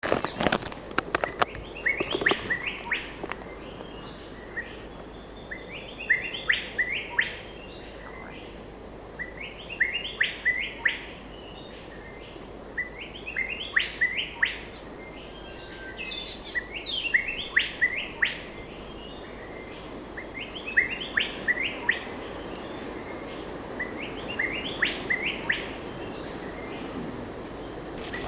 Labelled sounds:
Fiji Whistler (Pachycephala vitiensis)
- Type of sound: song
- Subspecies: torquata
- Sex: male
- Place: Des Vouex Peak Road, Fiji
- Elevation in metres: 750
- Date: 2013-09-17 09:30
- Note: Male singing strongly with another singing opposite, but kept back and was hard to see well